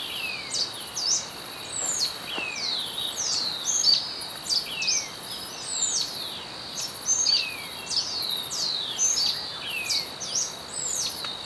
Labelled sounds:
White-naped Brushfinch (Atlapetes albinucha)
- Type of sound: dawn song